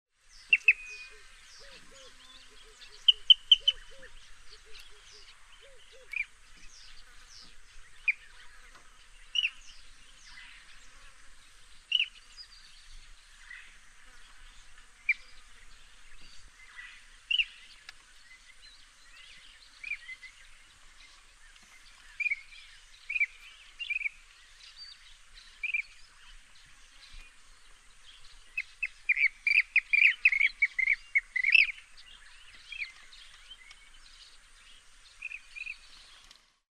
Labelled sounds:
Olive Bee-eater (Merops superciliosus)